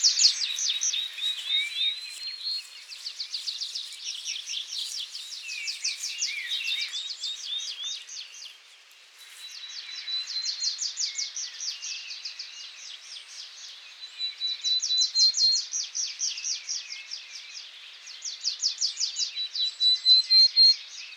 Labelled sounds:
Willow Tit (Poecile montanus)
- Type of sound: song
- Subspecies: montanus
- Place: Saint-Jean-Saint-Nicolas, Hautes-Alpes, Provence-Alpes-Côte d'Azur, France
- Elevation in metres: 1800
- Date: 2021-05-29 06:00